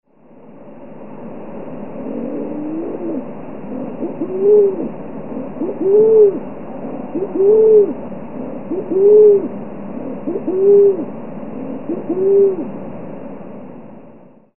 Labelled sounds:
Chilean Pigeon (Patagioenas araucana)
- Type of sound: call
- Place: PN Lago Puelo, Chubut, Argentina